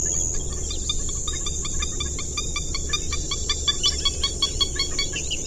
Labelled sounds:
Purple Gallinule (Porphyrio martinica)
- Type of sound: flight call
- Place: Minatitlan, refineria de SAnta Alejandrina, Veracruz, Mexico
- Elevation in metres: 40
- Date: 2015-07-29 07:00